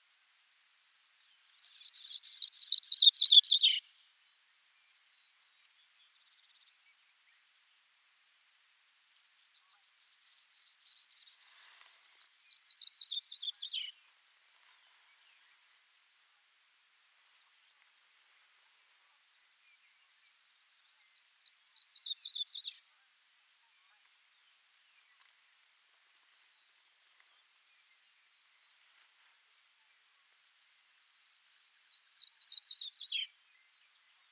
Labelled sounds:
Sprague's Pipit (Anthus spragueii)
- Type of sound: flight song